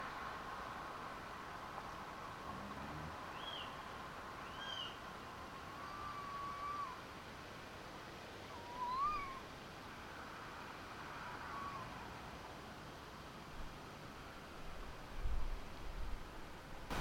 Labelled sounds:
Tawny Owl (Strix aluco)
- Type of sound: call
- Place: Great Britain (near Wimborne Minster), Dorset, England, United Kingdom
- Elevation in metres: 20
- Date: 2020-09-18 11:30
- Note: Recorded while noc-migging